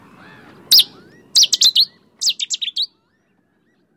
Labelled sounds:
Cetti's Warbler (Cettia cetti)
- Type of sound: song
- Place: Minsmere RSPB, Suffolk, United Kingdom
- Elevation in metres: 0
- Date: 2015-04-09 13:30
- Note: Male singing from brambles close to the South Hide at Minsmere RSPB. Cool misty conditions